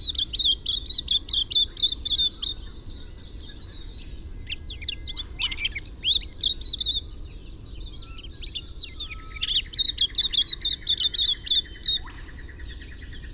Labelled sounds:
Silvereye (Zosterops lateralis)
- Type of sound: song